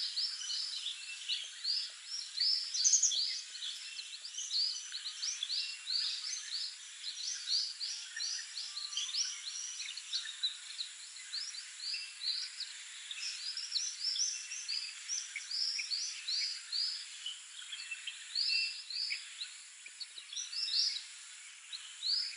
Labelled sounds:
Scarlet Minivet (Pericrocotus speciosus)
- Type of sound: song